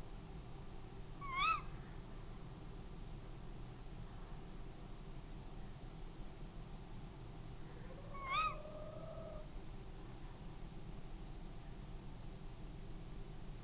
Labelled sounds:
Tawny Owl (Strix aluco)